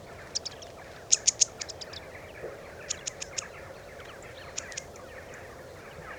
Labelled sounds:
Zitting Cisticola (Cisticola juncidis)
- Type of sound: alarm call, call, metallic alarm, plastic alarm
- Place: Saint-Quentin-en-Tourmont, Somme, Hauts-de-France, France
- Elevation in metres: 10
- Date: 2020-10-17 07:30